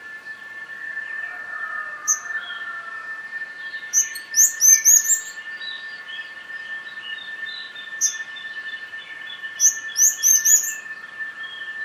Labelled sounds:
Crowned Slaty Flycatcher (Griseotyrannus aurantioatrocristatus)
- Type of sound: song